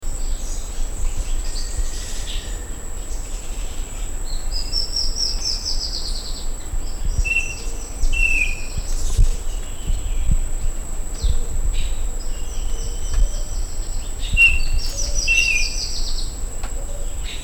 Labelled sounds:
Kastanjeryggmaurfugl (Myrmeciza exsul)
- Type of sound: song
- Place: Rio Palenque, Patricia Pilar, Pichincha, Ecuador
- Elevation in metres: 200
- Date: 2005-02-16 9:00